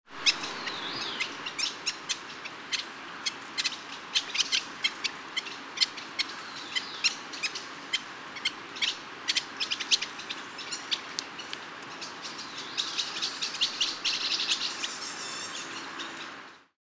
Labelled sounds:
Chestnut-crested Yuhina (Staphida everetti)
- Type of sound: call
- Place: Mount Kinabalu lower slopes, Sabah, Borneo, Malaysia
- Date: 2017-02-04 07:30